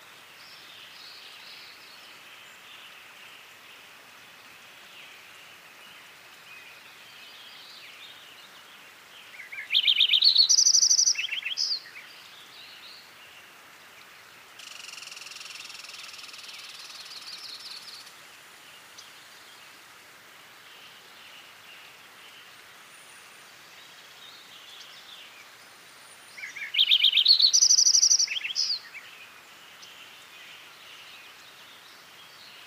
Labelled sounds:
Lincoln's Sparrow (Melospiza lincolnii)
- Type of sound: song